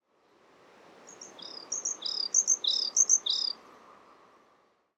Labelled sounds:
Great Tit (Parus major)
- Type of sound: song
- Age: adult
- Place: Daviaud lim025, France
- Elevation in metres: 0
- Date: 2023-04-22 12:54
- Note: Strange song